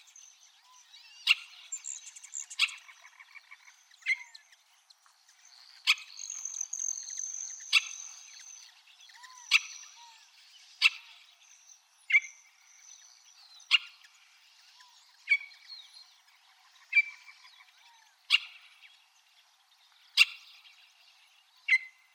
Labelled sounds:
Bullock's Oriole (Icterus bullockii)
- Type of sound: call